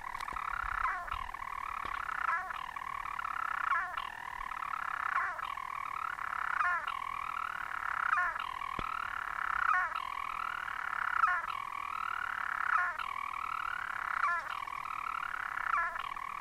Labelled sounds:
European Storm Petrel (Hydrobates pelagicus)
- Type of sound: song